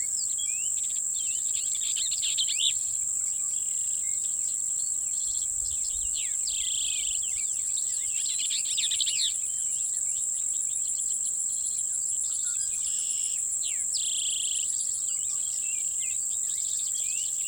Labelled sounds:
Bell's Vireo (Vireo bellii)
- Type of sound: song